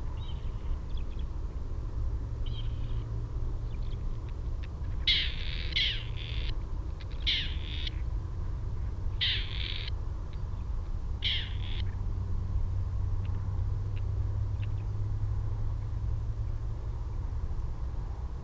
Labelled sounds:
Grey Partridge (Perdix perdix)
- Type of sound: call